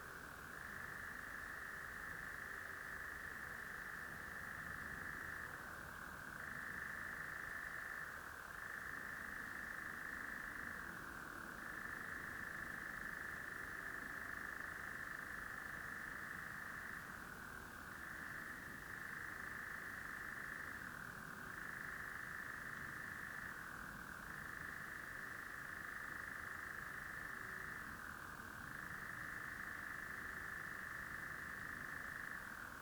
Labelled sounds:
European Nightjar (Caprimulgus europaeus)